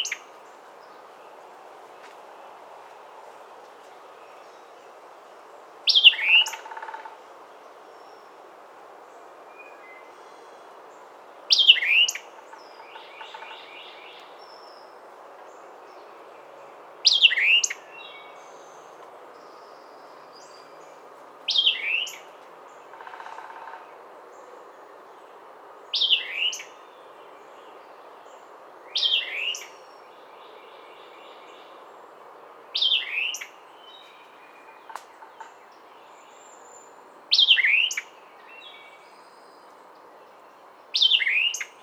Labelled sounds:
White-eyed Vireo (Vireo griseus)
- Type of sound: song